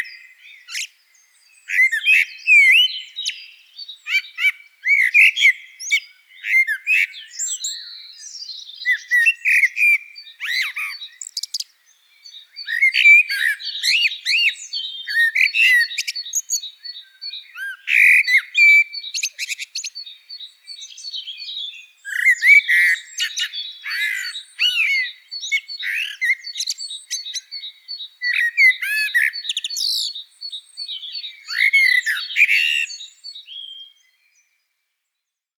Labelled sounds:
Common Blackbird (Turdus merula)
- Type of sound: dawn song